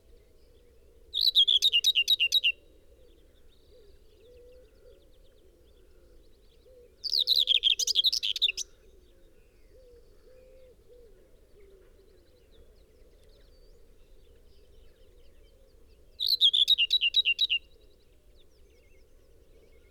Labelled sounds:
Common Whitethroat (Curruca communis)